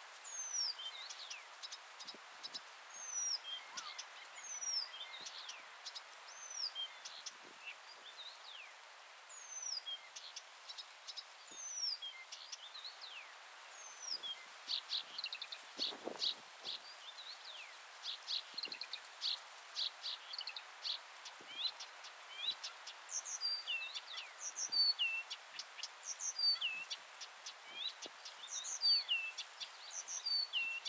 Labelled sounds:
Blyth's Reed Warbler (Acrocephalus dumetorum)
- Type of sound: song